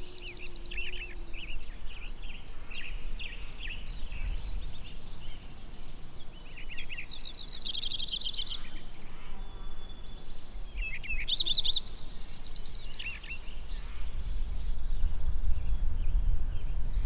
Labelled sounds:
Lincoln's Sparrow (Melospiza lincolnii)
- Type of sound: song